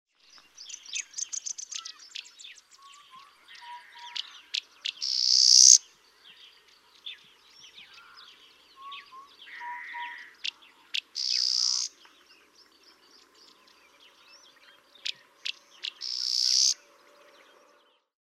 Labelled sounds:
Ethiopian Cisticola (Cisticola lugubris)
- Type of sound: song
- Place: Road from Goba to Sof Omar, Ethiopia
- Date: 2015-12-11 17:00